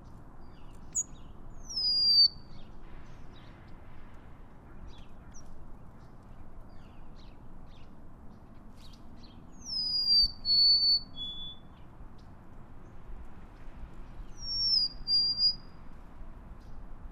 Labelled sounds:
Golden-crowned Sparrow (Zonotrichia atricapilla)
- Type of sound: individuals